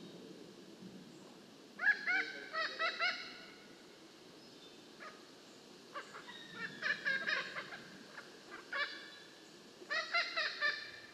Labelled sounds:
Thick-billed Parrot (Rhynchopsitta pachyrhyncha)
- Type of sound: call